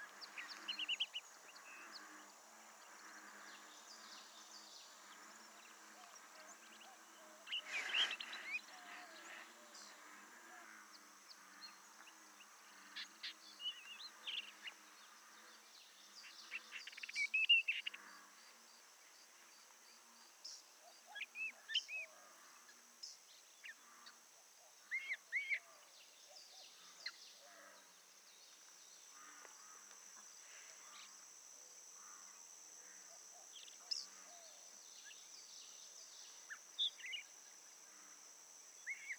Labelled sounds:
Crissal Thrasher (Toxostoma crissale)